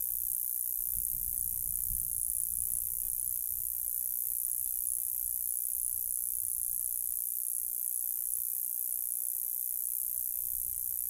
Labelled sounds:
Heath Bushcricket (Gampsocleis glabra)
- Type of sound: calling song